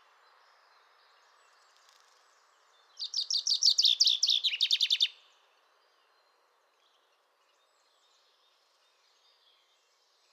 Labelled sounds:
Common Chaffinch (Fringilla coelebs)
- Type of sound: song